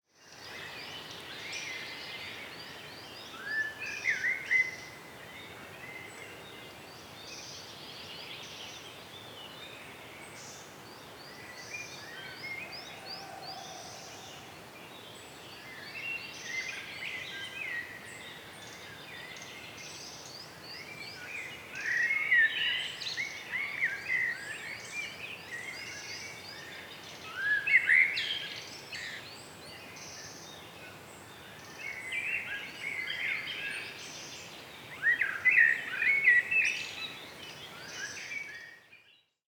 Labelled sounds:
Coal Tit (Periparus ater)
- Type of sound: song
- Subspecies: phaeonotus
- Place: Chammaz Kola, Nur, Mazandaran Province, Iran
- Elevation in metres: 0
- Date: 2022-04-21 11:20